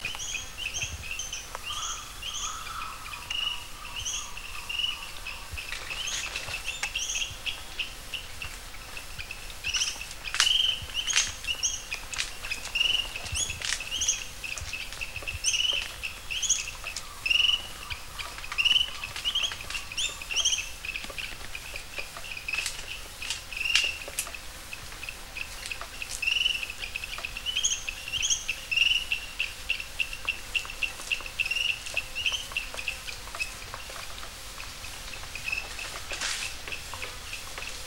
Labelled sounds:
Eared Pygmy Tyrant (Myiornis auricularis)